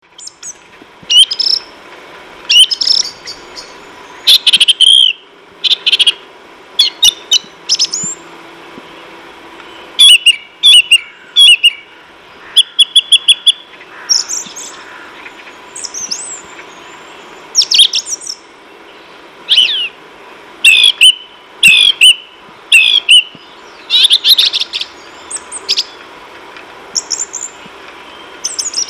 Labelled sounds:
Song Thrush (Turdus philomelos)
- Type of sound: song
- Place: Oldington, Kidderminster, Worcestershire, England, United Kingdom
- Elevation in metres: 40
- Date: 2021-02-18 07:30
- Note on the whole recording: None filtered. Bird singing from bare Ash above the Staffs and Worcs canal. Light rain. Background hum of gas sub station